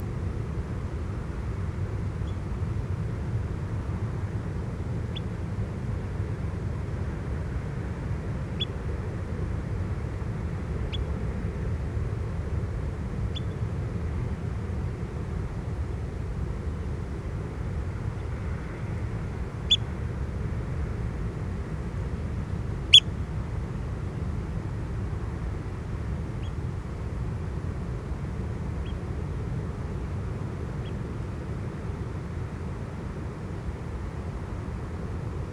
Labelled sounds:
Eurasian Oystercatcher (Haematopus ostralegus)
- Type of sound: nocturnal flight call
- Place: Tory Island, County Donegal, County Donegal, Ireland
- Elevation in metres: 10
- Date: 2021-08-17 03:00